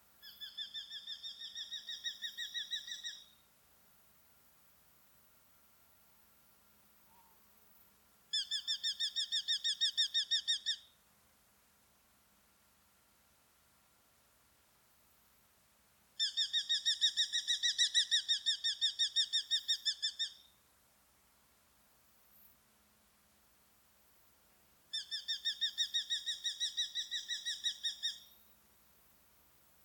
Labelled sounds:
Eurasian Hobby (Falco subbuteo)